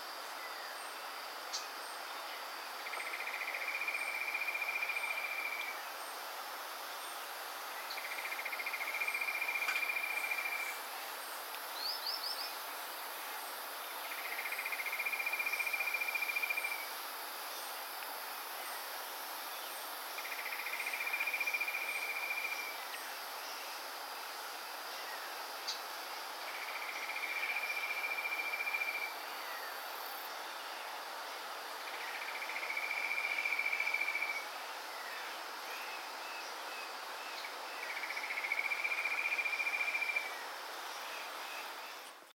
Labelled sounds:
Trilling Gnatwren (Ramphocaenus melanurus)